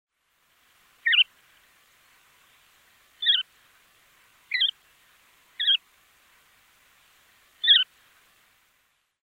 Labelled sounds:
Long-winged Harrier (Circus buffoni)
- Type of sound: song, display song
- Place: Argentina Reserva Otamendi, Campana, Buenos Aires, Argentina
- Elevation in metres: 20
- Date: 2001-11-24